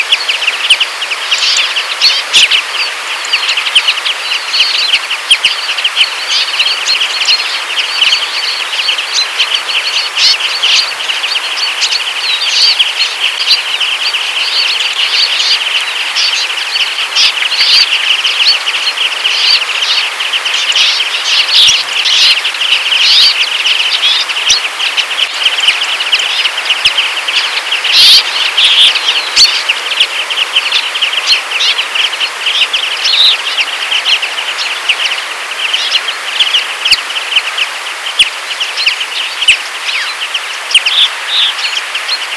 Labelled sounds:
Brambling (Fringilla montifringilla)
- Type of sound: flight call, song
- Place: Armorique Natural Regional Park (near Ouessant), Finistère, Bretagne, France
- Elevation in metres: 30
- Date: 2021-11-11 08:00